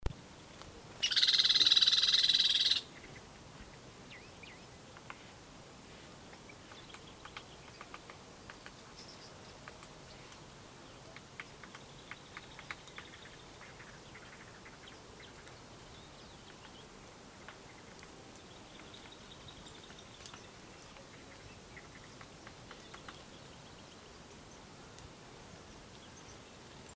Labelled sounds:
Striped Woodpecker (Veniliornis lignarius)
- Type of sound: call, drumming
- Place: Mahuida, La Reina, Santiago, Chile
- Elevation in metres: 900
- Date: 2009-09-26 10:30
- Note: Chilean name: Carpinterito, Golpes y Checks